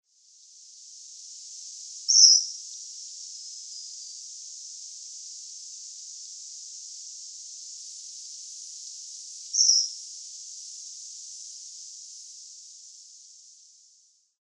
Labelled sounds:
Mottled Piculet (Picumnus nebulosus)
- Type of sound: song
- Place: Azara, Corrientes, Argentina
- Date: 1999-12-01